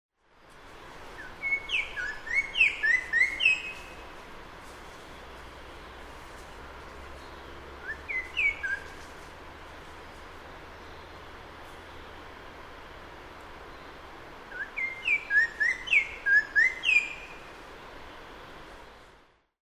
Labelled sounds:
Lesser Vasa Parrot (Coracopsis nigra)
- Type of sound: song
- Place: Ranomafana National Park, Fianarantsoa, Madagascar
- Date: 2012-10-20 13:00